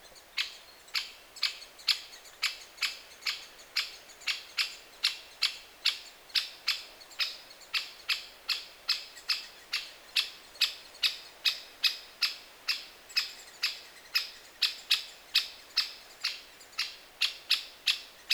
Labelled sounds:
Great Spotted Woodpecker (Dendrocopos major)
- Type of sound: begging call, call
- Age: juvenile
- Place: Fertőrákos, Sopron–Fertődi, Gyor-Moson-Sopron, Hungary
- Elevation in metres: 20
- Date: 2018-05-17 11:30